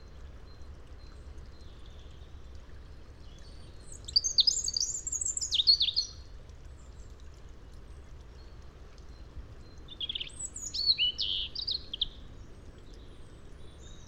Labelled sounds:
European Robin (Erithacus rubecula)
- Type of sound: song
- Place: Ireland (near Cobh), Cork, County Cork, Ireland
- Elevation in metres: 30
- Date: 2021-02-21 15:00